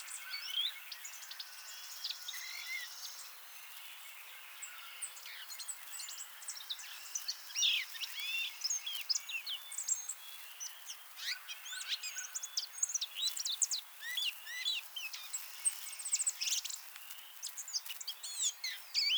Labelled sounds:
Blue-grey Gnatcatcher (Polioptila caerulea)
- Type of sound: song